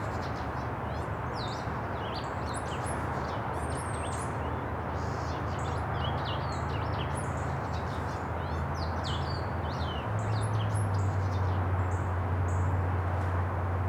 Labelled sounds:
Blue-headed Vireo (Vireo solitarius)